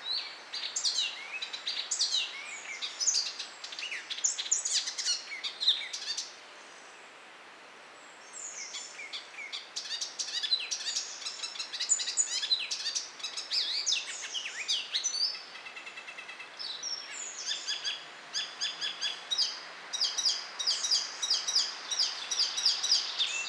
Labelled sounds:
Icterine Warbler (Hippolais icterina)
- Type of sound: song